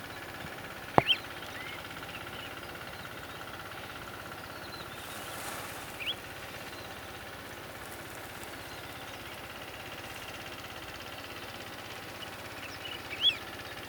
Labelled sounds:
Pacific Golden Plover (Pluvialis fulva)
- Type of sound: call
- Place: Taiwan, Hualien County, Taiwan Province
- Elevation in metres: 80
- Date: 2020-04-11 06:40